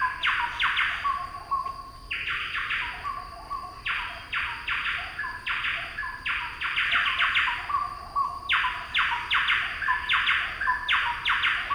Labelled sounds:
Chowchilla (Orthonyx spaldingii)
- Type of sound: song